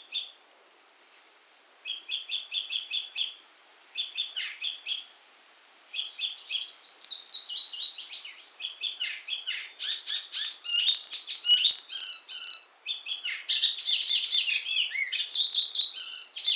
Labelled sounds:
Icterine Warbler (Hippolais icterina)